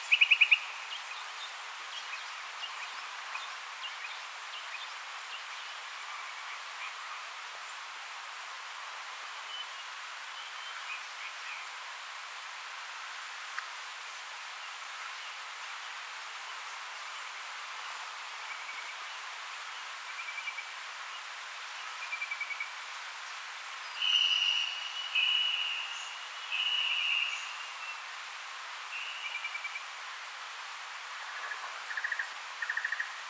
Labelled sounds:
Western Tinkerbird (Pogoniulus coryphaea)
- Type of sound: song